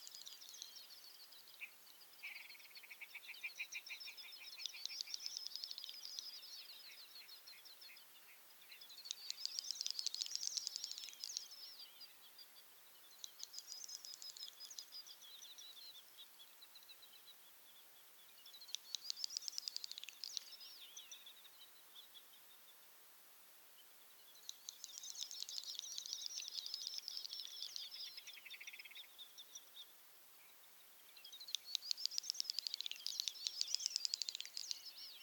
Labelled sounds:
Great Snipe (Gallinago media)
- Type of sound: song